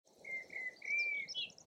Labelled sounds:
Common Blackbird (Turdus merula)
- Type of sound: song
- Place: Cimalmotto, Vallemaggia, Ticino, Switzerland
- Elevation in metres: 1400
- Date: 2017-06-17 15:00